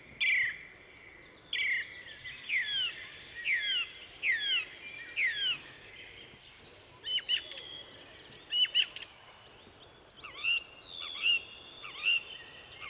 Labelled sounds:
Song Thrush (Turdus philomelos)
- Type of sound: song